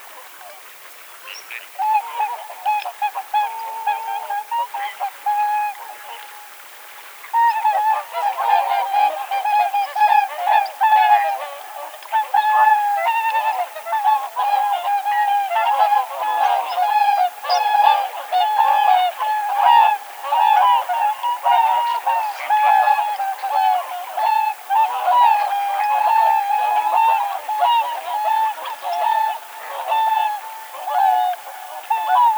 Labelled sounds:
Whooper Swan (Cygnus cygnus)
- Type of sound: call